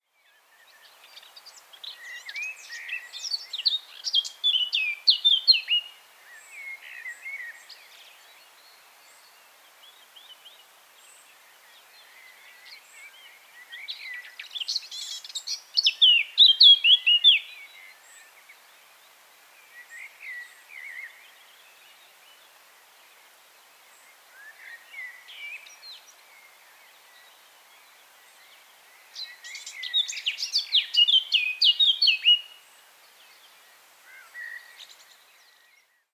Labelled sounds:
Eurasian Blackcap (Sylvia atricapilla)
- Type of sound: song
- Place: Ripe di Civitella, TE, Italy
- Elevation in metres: 700
- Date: 2016-05-22 18:30
- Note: same bird of XC317935 and XC317937